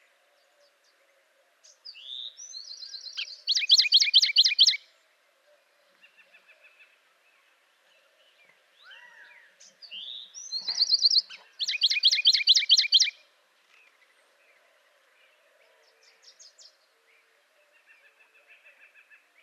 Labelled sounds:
Canyon Towhee (Melozone fusca)
- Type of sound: song